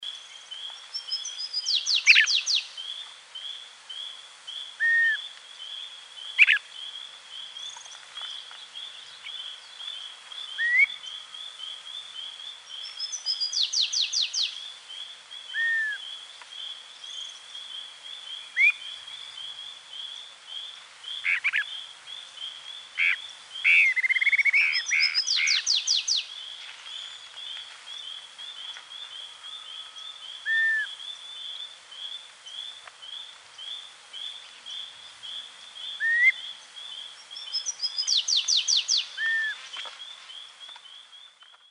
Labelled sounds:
Swainson's Flycatcher (Myiarchus swainsoni)
- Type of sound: dawn song
- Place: Parque Nacional da Serra do Cipó, Minas Gerais State, Brazil
- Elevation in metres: 1200
- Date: 1999-12-16 07:15
- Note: Rocky cerrado on hillside. Dawn song consisting of five different elements: two different whistles, a short modulated phrase, a 'churr' call and a short trill